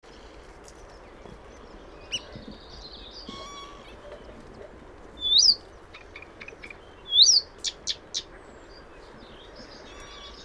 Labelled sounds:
Blyth's Reed Warbler (Acrocephalus dumetorum)
- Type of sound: song
- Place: Björn, Uppland, Sweden
- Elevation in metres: 0
- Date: 2017-06-09 08:50